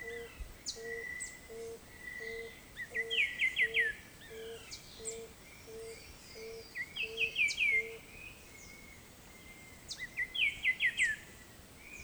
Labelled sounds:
Five-colored Barbet (Capito quinticolor)
- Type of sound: song
- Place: 30km SE San Lorenzo, Esmeraldas, Ecuador
- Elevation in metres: 120
- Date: 1997-07-27 08:30
- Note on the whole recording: Same male bird on mic as in last cut. Disturbed secondary woodland with Cecropia, balsa, and understory of ferns